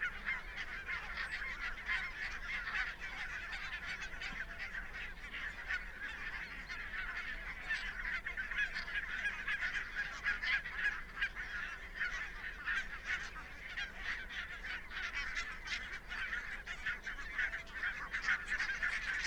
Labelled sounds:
Barnacle Goose (Branta leucopsis)